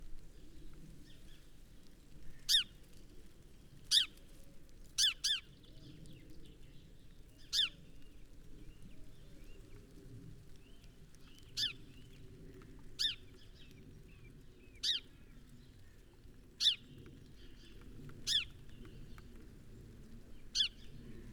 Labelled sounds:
Eurasian Tree Sparrow (Passer montanus)
- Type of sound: call
- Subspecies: montanus
- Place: Ryedale District, (near Helperthorpe), North Yorkshire, England, United Kingdom
- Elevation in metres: 80
- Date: 2020-03-14 06:12